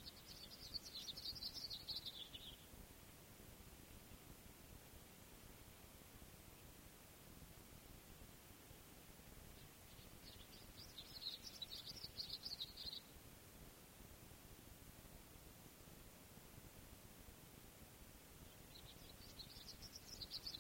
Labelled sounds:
Cape Grassbird (Sphenoeacus afer)
- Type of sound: song